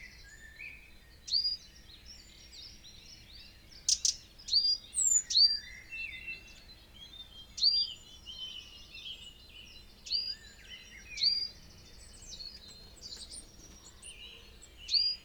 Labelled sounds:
Coal Tit (Periparus ater)
- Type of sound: call